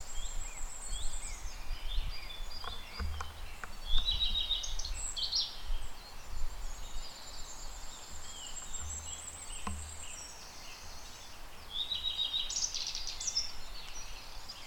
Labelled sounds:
Common Redstart (Phoenicurus phoenicurus)
- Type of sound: call, song
- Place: RSPB Franchises Lodge, United Kingdom
- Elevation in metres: 90
- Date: 2021-05-18 08:55